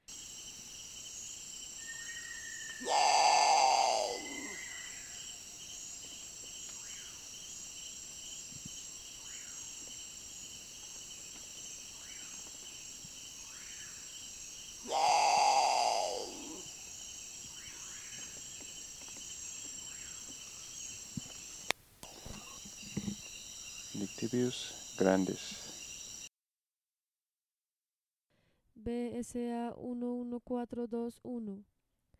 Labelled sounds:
Great Potoo (Nyctibius grandis)
- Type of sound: song
- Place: Huila, San Agustin, Colombia
- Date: 1990-12-19